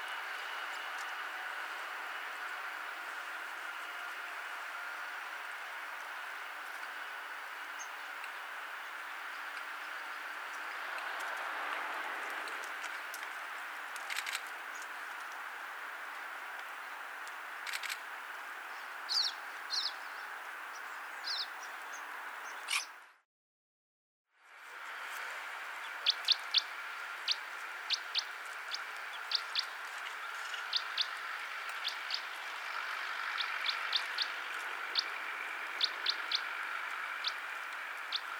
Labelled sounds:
Red Crossbill (Loxia curvirostra)
- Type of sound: call